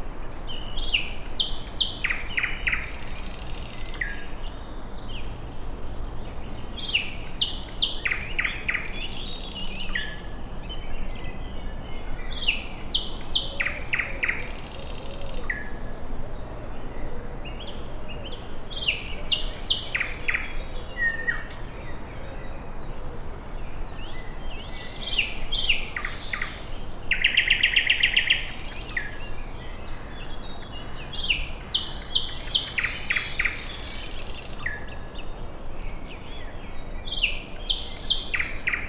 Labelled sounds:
Thrush Nightingale (Luscinia luscinia)
- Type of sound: song